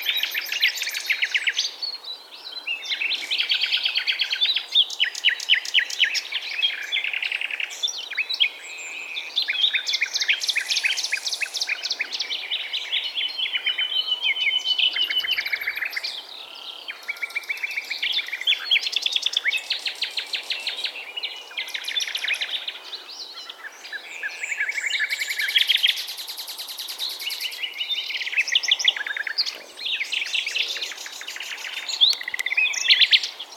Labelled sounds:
Common Nightingale (Luscinia megarhynchos)
- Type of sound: song